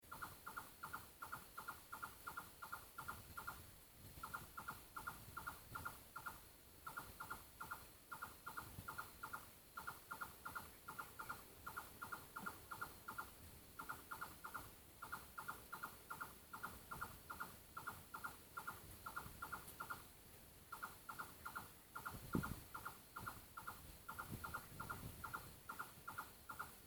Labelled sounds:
Red-necked Nightjar (Caprimulgus ruficollis)
- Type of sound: call
- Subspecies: unknown
- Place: Campo de Cartagena (near Isla Plana), Murcia, Región de Murcia, Spain
- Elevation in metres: 40
- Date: 2020-04-29 03:30